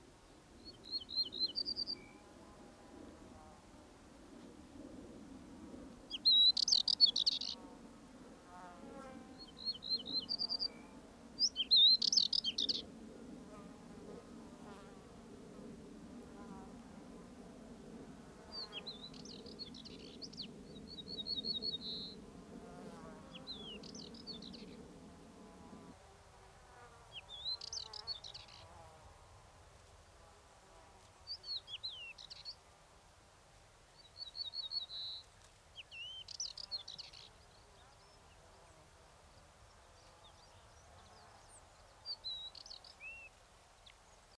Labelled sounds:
Spectacled Warbler (Curruca conspicillata)